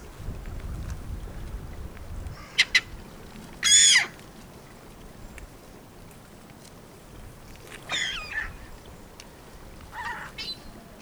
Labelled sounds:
Common Gull (Larus canus)
- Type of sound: call